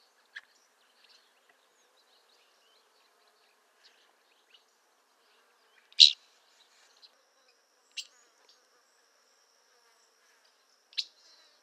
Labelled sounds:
Dickcissel (Spiza americana)
- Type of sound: call